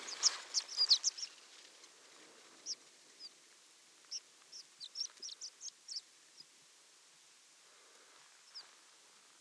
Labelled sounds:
Horned Lark (Eremophila alpestris)
- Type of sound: call, flight call
- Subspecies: brandti
- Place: Chandmani, Khovd, Mongolia
- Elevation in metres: 3000
- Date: 2022-08-27 10:00